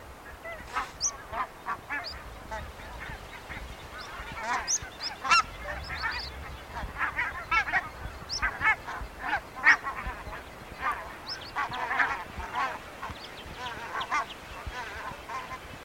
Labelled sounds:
Barnacle Goose (Branta leucopsis)
- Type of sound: flight call